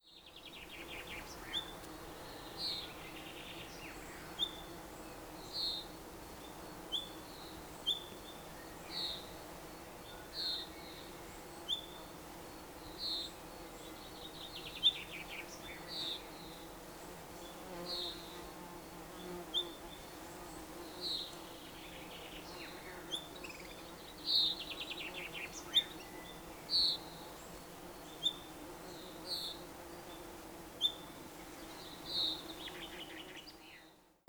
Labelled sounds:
Common Chaffinch (Fringilla coelebs)
- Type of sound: call
- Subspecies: moreletti
- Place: Azores, Portugal
- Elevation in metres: 500
- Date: 2015-07-04 15:00